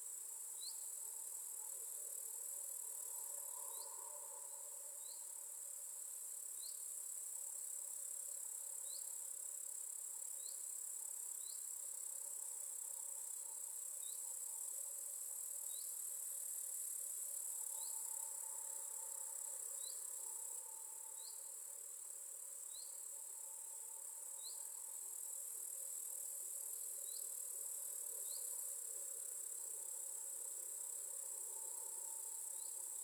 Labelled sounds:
Common Chiffchaff (Phylloscopus collybita)
- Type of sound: call